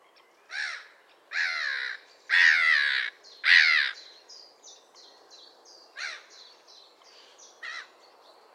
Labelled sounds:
Black-headed Gull (Chroicocephalus ridibundus)
- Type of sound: call
- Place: Bernissart, Hainaut, Wallonie, Belgium
- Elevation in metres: 20
- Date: 2021-03-07 09:55